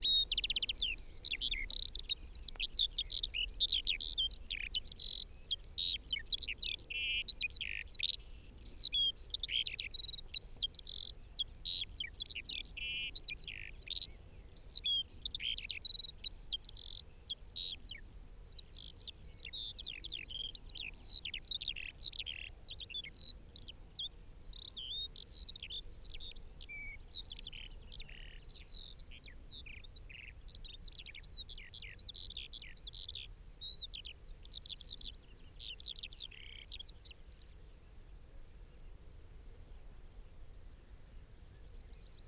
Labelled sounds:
Eurasian Skylark (Alauda arvensis)
- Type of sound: song
- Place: Ryedale District (near Helperthorpe), North Yorkshire, England, United Kingdom
- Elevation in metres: 110
- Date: 2016-06-04 07:09